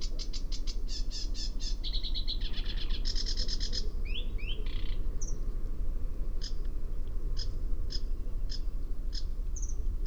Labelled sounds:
Sedge Warbler (Acrocephalus schoenobaenus)
- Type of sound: song